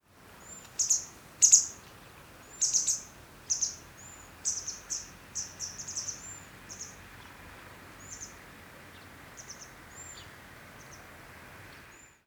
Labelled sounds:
Grey Wagtail (Motacilla cinerea)
- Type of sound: call, flight call
- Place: Santiago (near Tavira), Tavira, Faro, Portugal
- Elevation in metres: 10
- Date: 2020-01-07 09:52